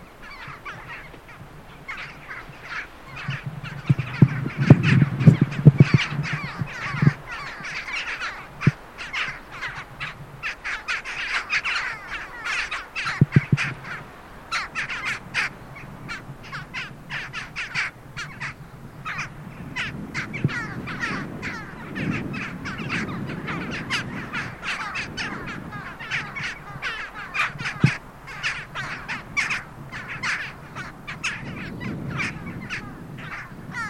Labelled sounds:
Daurian Jackdaw (Coloeus dauuricus)
- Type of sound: flight call